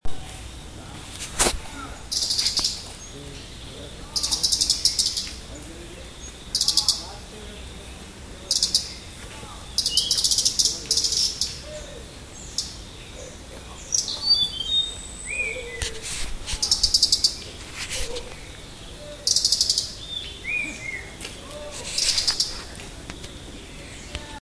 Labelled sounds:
Tickell's Blue Flycatcher (Cyornis tickelliae)
- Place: BELGAUM KARNATAKA INDIA, India
- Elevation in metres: 780
- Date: 2012-07-12
- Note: nesting bird ,recorded close to the nest